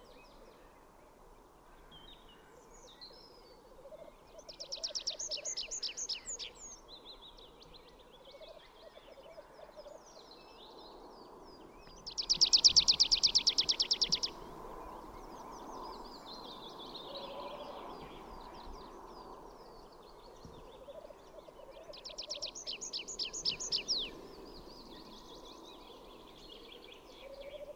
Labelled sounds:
Tree Pipit (Anthus trivialis)
- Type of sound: song